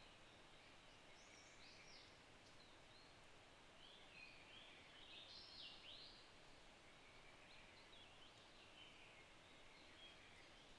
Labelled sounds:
Grey-hooded Warbler (Phylloscopus xanthoschistos)
- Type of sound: song